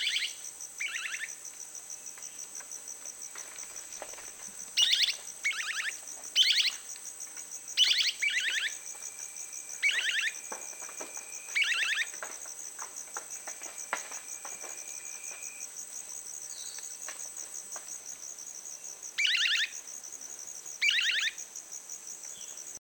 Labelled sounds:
Yellow-throated Flycatcher (Conopias parvus)
- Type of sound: song